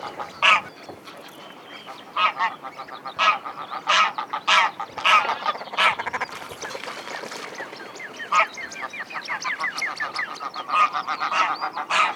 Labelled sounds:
Common Shelduck (Tadorna tadorna)
- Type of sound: call, song
- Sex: female, male
- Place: Wallnau Waterfowl Reserve - Fehmarn, Schleswig-Holstein, Germany
- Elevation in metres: 0
- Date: 2017-04-21 07:00
- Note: two types of calls, including the display whistling, given by a pair before and after taking off